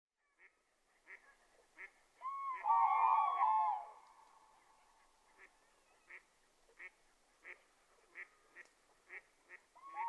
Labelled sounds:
Common Crane (Grus grus)
- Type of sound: call
- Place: Akcja Siemianowka Bird Ringing Station (near Siemianowka), Podlaskie Voivodeship, Poland
- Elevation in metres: 150
- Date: 2020-09-29 23:00